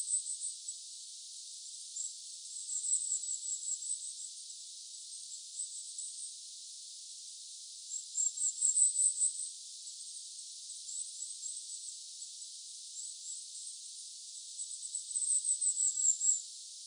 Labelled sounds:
Goldcrest (Regulus regulus)
- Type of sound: call